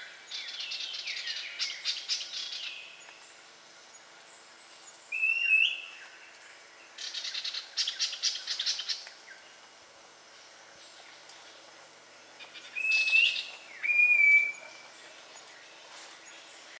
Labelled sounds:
Falcated Wren-Babbler (Ptilocichla falcata)
- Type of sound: song